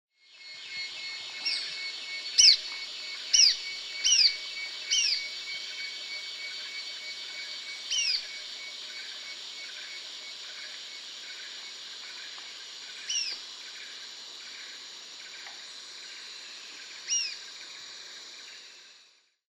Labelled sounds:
Whiskered Treeswift (Hemiprocne comata)
- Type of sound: call
- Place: Deremakot forest reserve, Sabah, Borneo, Malaysia
- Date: 2017-02-06 16:30